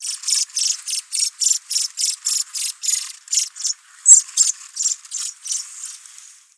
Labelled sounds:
European Robin (Erithacus rubecula)
- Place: Ventotene, Province of Latina, Lazio, Italy
- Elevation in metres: 80
- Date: 2021-10-26 16:23
- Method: field recording, in the hand